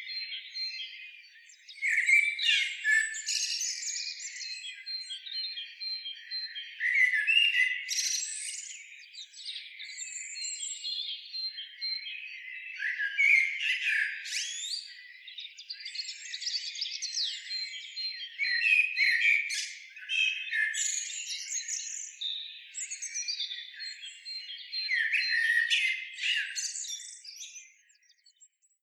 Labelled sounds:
Common Blackbird (Turdus merula)
- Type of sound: song